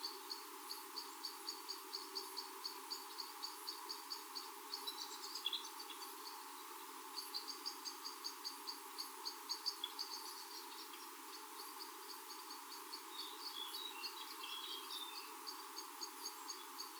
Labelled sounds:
Common Blackbird (Turdus merula)